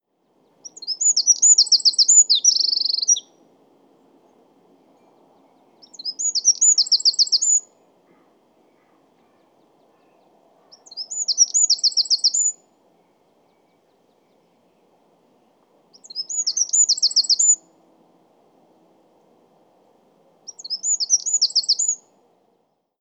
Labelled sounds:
Eurasian Wren (Troglodytes troglodytes)
- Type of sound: song
- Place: Roquefixade, Ariège, Occitanie, France
- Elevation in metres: 650
- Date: 2020-02-08 09:15